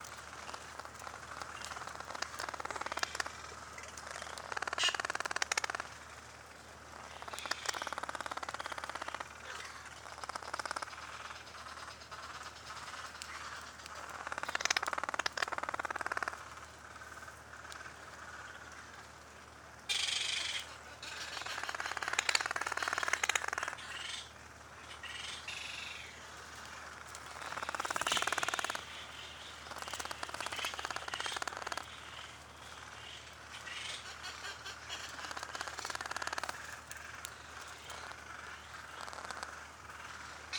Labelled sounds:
Black Noddy (Anous minutus)
- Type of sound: call
- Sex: female, male
- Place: Wilson Island, Queensland, Australia
- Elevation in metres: 10
- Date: 2007-10-30 16:00
- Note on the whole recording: calls pair in nest, very close